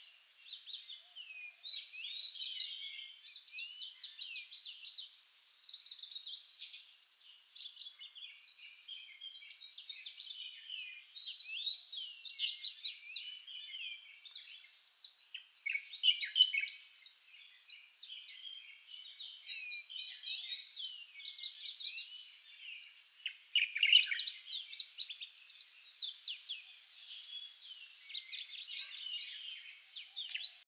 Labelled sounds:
Pallas's Leaf Warbler (Phylloscopus proregulus)
- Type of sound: song